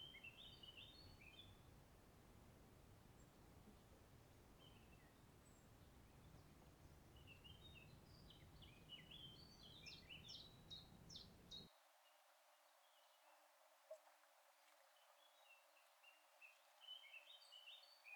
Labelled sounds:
Common Chiffchaff (Phylloscopus collybita)